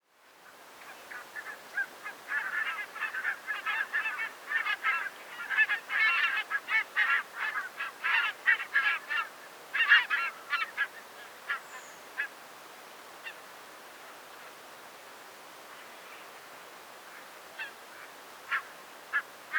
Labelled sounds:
Barnacle Goose (Branta leucopsis)
- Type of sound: flight call
- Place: Sääre, Saaremaa Parish, Saare County, Estonia
- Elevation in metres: 0
- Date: 2022-10-27 09:00